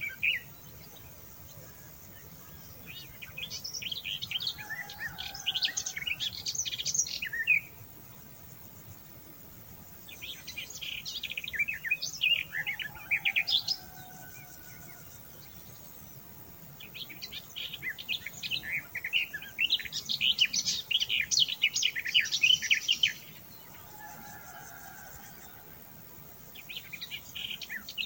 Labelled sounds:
Garden Warbler (Sylvia borin)
- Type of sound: song